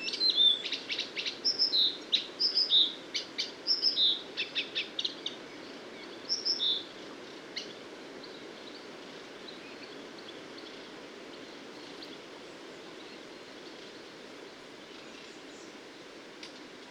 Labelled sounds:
Blyth's Reed Warbler (Acrocephalus dumetorum)
- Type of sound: song